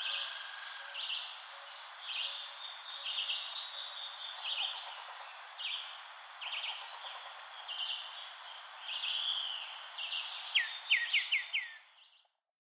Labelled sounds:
White-winged Becard (Pachyramphus polychopterus)
- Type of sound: song